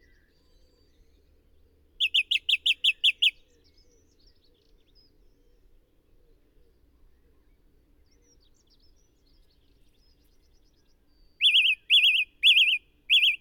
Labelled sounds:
Song Thrush (Turdus philomelos)
- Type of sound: song